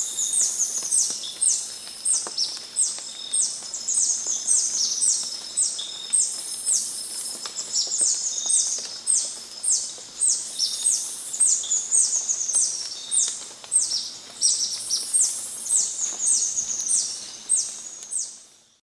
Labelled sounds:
Yellow-throated Bush Tanager (Chlorospingus flavigularis)
- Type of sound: dawn song